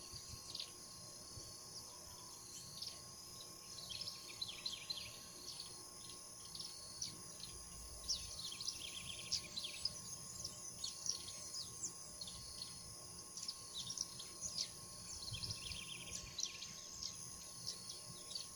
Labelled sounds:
White-banded Swallow (Atticora fasciata)
- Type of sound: call
- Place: Campus da Universidade Federal do Acre - UFAC, Brazil
- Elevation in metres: 160
- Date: 2017-06-11 08:00